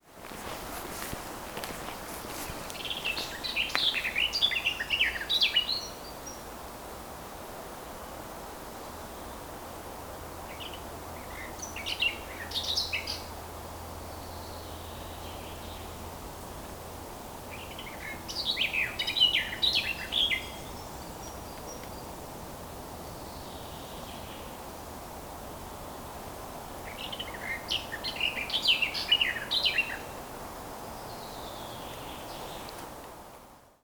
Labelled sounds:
Garden Warbler (Sylvia borin)
- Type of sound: song
- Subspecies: borin
- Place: Rīga, Rīgas pilsēta, Babīte Municipality, Latvia
- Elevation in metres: 20
- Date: 2017-06-26 10:30